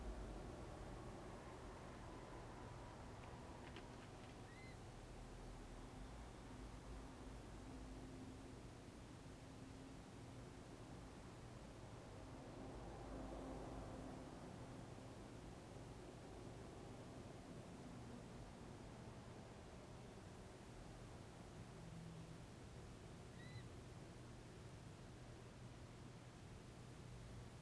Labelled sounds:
Little Grebe (Tachybaptus ruficollis)
- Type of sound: call
- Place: Presly, Cher, Centre-Val de Loire, France
- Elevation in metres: 200
- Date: 2021-04-24 01:00
- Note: Hello, An idea ?